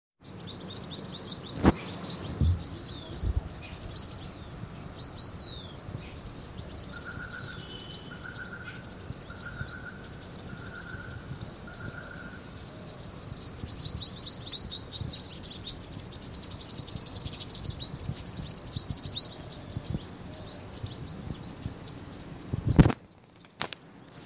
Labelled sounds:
Purple Sunbird (Cinnyris asiaticus)
- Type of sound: song
- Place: Lucknow, Lucknow, Uttar Pradesh, India
- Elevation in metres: 120
- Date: 2015-08-21 11:09
- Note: Sounds coming from inside an ornamental hedge. Hedge is thick and tall. A few purple sunbirds (females and juveniles) were seen. While it is suspected that all the sounds were produced by them, I cant be sure